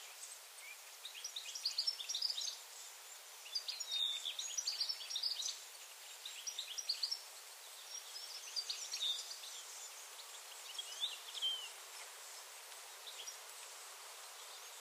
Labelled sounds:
European Goldfinch (Carduelis carduelis)